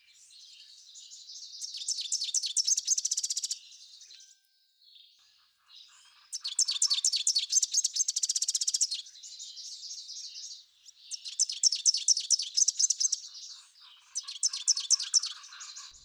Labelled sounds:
Rufous-capped Warbler (Basileuterus rufifrons)
- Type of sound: song
- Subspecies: dugesi
- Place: San Pablo Etla, Oaxaca, Mexico
- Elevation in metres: 1700
- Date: 2021-04-18 07:00